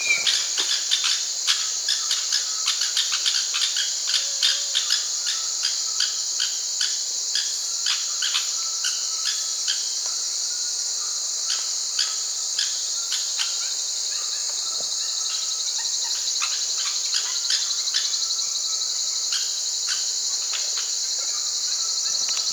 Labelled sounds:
Red-crowned Ant Tanager (Habia rubica)
- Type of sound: call
- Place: Reserva Natural Palmarí, Rio Javarí, AM, Brazil
- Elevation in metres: 80
- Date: 2019-01-18 09:00